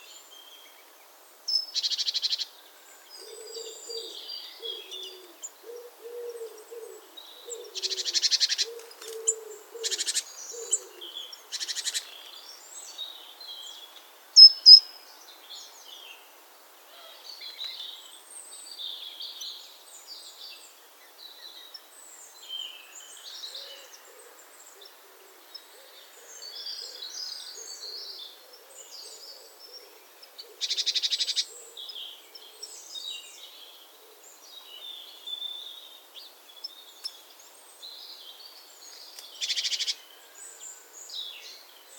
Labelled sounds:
Great Tit (Parus major)
- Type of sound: call, imitation, interacting calls, short-toed treecreeper imitation
- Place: Geel, Antwerpen, Vlaanderen, Belgium
- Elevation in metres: 20
- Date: 2018-01-26 15:30